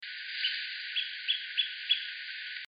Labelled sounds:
Smoke-colored Pewee (Contopus fumigatus)
- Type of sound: call
- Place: Vía Antigua a Neiva, Mirador de los tucanes, Colombia
- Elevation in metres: 1300
- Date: 2020-05-20 16:00